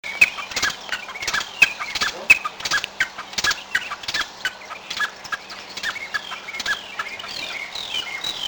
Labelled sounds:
Usambiro Barbet (Trachyphonus usambiro)
- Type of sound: song
- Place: Masai Mara Reserve, Kenya
- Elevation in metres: 500
- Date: 2007-09-10 11:00
- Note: Dueting pair